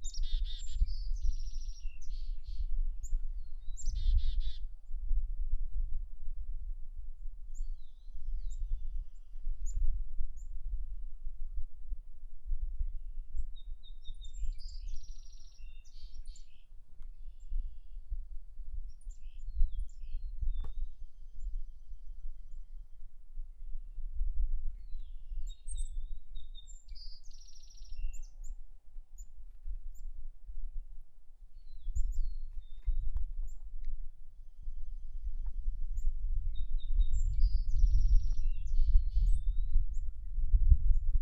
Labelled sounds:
Song Sparrow (Melospiza melodia)
- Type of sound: song